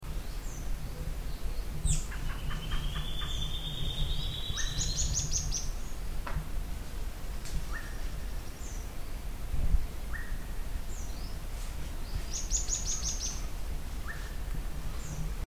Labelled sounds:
Streaked Xenops (Xenops rutilans)
- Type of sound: song
- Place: Gleba maior Reserva Biológica Estadual do Sassafrás, Doutor Pedrinho, Santa Catarina, Brazil
- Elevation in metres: 920
- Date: 2008-08-17